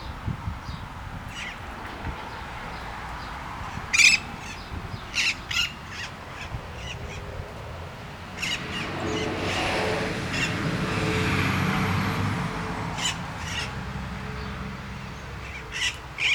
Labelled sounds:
Slender-billed Parakeet (Enicognathus leptorhynchus)